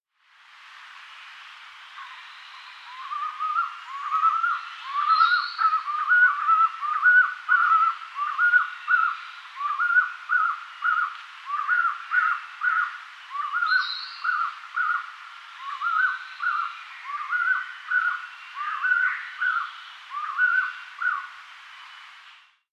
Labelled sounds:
Collared Puffbird (Bucco capensis)
- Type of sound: song
- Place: Amazon Manu Lodge, Madre de Dios, Peru
- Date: 2009-07-26 06:00
- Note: ID certainty 100%. (Archiv. tape 544 side A track 147 seq. A)